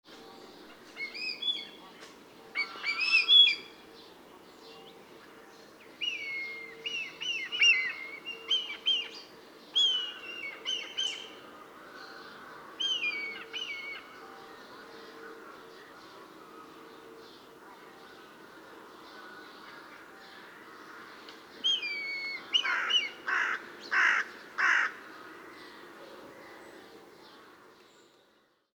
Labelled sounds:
Red Kite (Milvus milvus)
- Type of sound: begging call
- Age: juvenile
- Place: Västra Götaland, Sweden
- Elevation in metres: 160
- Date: 2013-07-23 07:00
- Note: Two juvenils on nest